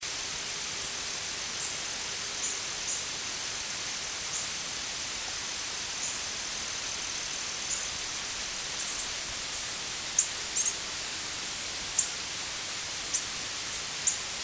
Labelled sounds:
Northern Cardinal (Cardinalis cardinalis)
- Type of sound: call
- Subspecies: cardinalis
- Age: juvenile
- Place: Brinton Brook Sanctuary, Croton, New York, United States
- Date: 2015-09-27 11:30
- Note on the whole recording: Adults and juveniles